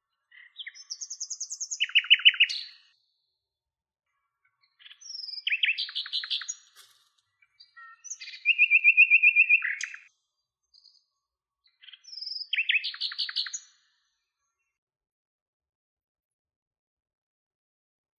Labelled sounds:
Common Nightingale (Luscinia megarhynchos)
- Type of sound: song